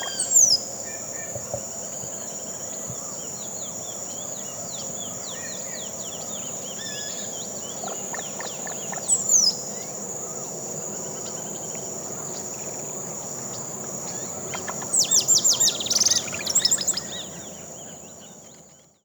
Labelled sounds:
Shiny Cowbird (Molothrus bonariensis)
- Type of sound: call, song
- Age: adult
- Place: Porto Velho, Rondônia, Brazil
- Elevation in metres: 70
- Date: 2024-03-31 07:32